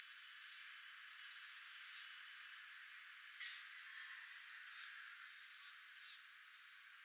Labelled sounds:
Iago Sparrow (Passer iagoensis)
- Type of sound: call
- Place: Tarrafal, Tarrafal de São Nicolau, Cape Verde
- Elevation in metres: 10
- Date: 2022-04-17 09:30